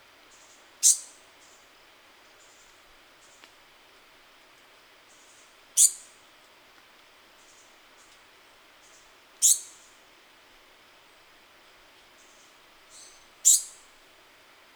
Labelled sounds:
Black-cheeked Gnateater (Conopophaga melanops)
- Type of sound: chamado